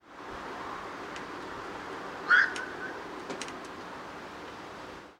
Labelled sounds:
Black-crowned Night Heron (Nycticorax nycticorax)
- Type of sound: nocturnal flight call
- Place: Arles, Bouches-du-Rhône, Provence-Alpes-Côte d'Azur, France
- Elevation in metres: 0
- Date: 2020-08-30 04:00